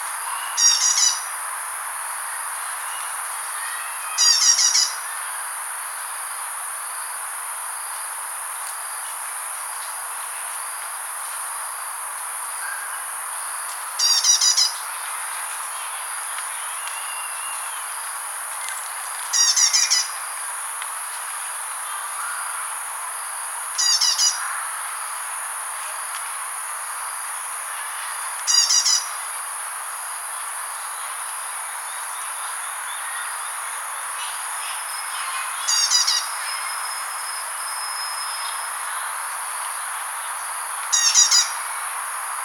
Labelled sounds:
Ashy Tailorbird (Orthotomus ruficeps)
- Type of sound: call
- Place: West Coast Park, Singapore
- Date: 2020-08-15 18:33